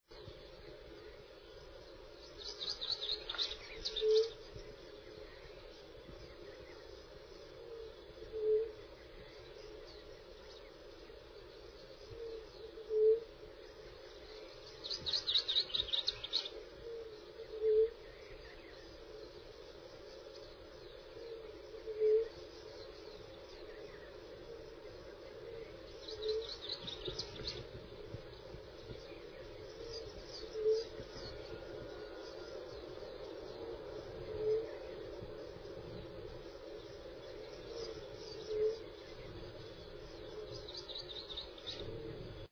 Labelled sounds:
Yungas Dove (Leptotila megalura)
- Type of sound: song
- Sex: female, male
- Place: Santa Barbara, Jujuy, Argentina
- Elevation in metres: 1400
- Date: 2006-11-16 07:30
- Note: Songs or calls of a dove perched low in native woodland